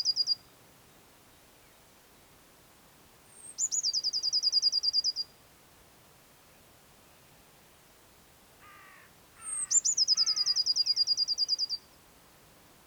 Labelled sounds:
Eurasian Blue Tit (Cyanistes caeruleus)
- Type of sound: song